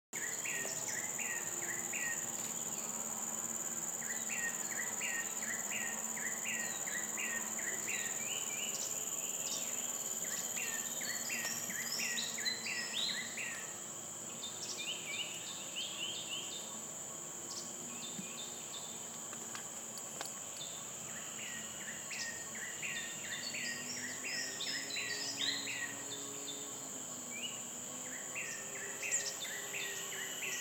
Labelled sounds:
Rufous-tailed Tailorbird (Orthotomus sericeus)
- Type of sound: call
- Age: adult
- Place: Singapore
- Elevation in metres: 20
- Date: 2021-05-09 09:30